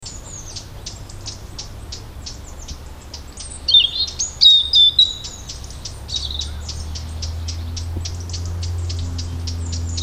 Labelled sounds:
Eurasian Blackcap (Sylvia atricapilla)
- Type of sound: alarm call
- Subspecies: atricapilla
- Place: Biscarrosse, Landes, Aquitaine, France
- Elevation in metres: 20
- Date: 2013-10-18 11:30
- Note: Bird(s) calling from aquatic vegetation along a stream between two lakes in pine forest. There was a Grey Heron in the area, maybe the cause of their alarm call?